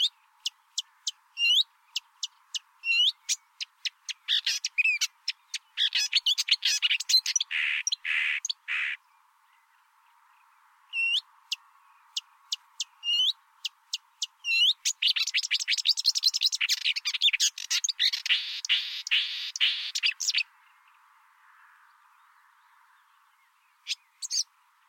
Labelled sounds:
Marsh Warbler (Acrocephalus palustris)
- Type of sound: song